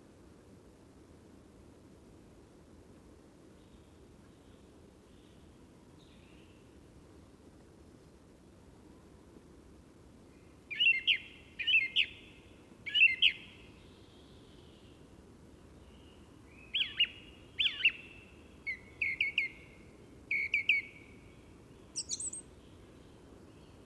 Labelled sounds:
Song Thrush (Turdus philomelos)
- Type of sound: song